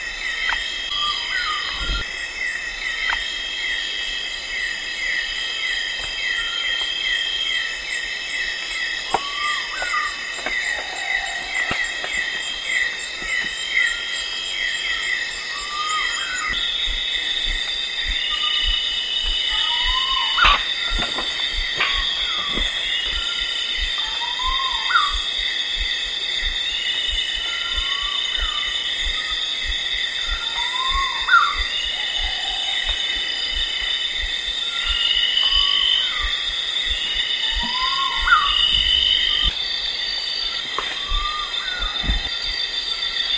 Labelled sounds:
Gould's Frogmouth (Batrachostomus stellatus)
- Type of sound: song
- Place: Taman Negara, Pahang, Malaysia
- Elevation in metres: 100
- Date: 2014-07-31 06:00
- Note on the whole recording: Several birds in this cut